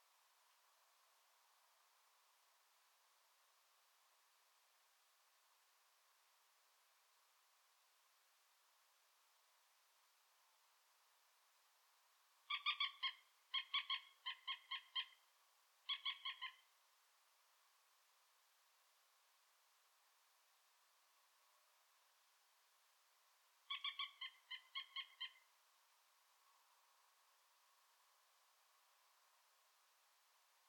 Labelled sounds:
Common Moorhen (Gallinula chloropus)